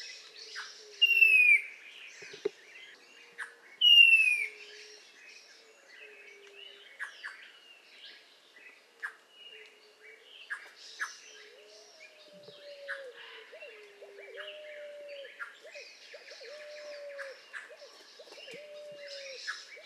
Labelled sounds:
Rufous-backed Thrush (Turdus rufopalliatus)
- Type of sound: alarm call